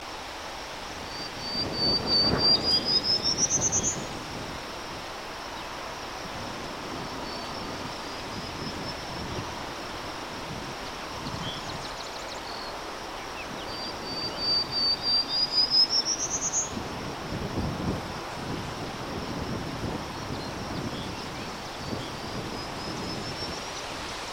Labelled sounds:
Prairie Warbler (Setophaga discolor)
- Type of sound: song
- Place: Augusta State Airport, Kennebec County, Maine, United States
- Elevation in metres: 80
- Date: 2015-06-14 11:31